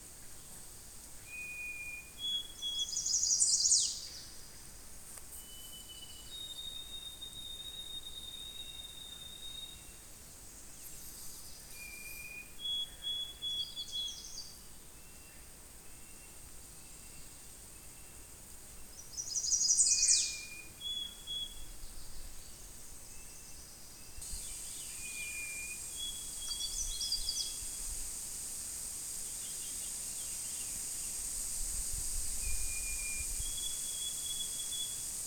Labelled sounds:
White-throated Sparrow (Zonotrichia albicollis)
- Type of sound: song